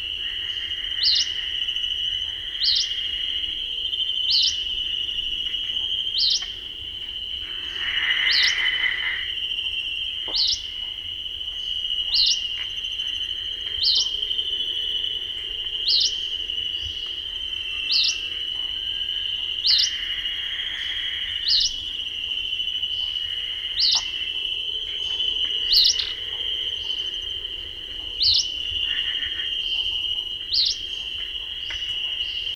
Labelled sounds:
Mountain Elaenia (Elaenia frantzii)
- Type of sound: dawn song